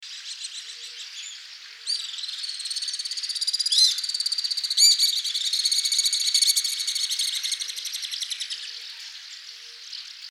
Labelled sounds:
Alpine Swift (Tachymarptis melba)
- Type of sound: call
- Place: Monfragüe (near Serradilla), Cáceres, Extremadura, Spain
- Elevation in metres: 200
- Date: 2017-05-03 14:00
- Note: Couple of ID calling whilst approaching nesting colony under bridge (5 - 10 pairs)